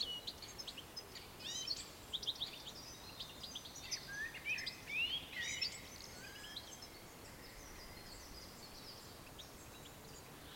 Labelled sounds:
European Goldfinch (Carduelis carduelis)
- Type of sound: song